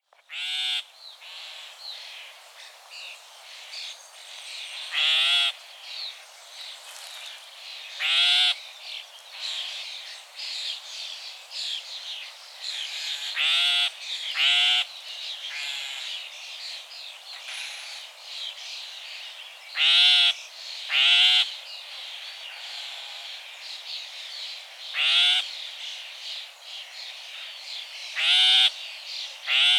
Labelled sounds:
Great Grey Shrike (Lanius excubitor)
- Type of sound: alarm call
- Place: Gmina Wińsko (near Białawy Małe), wołowski, Województwo dolnośląskie, Poland
- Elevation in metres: 110
- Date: 2017-05-21 07:30